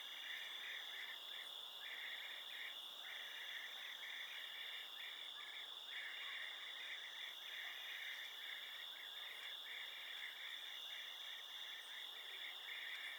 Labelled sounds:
European Bee-eater (Merops apiaster)
- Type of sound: nocturnal flight call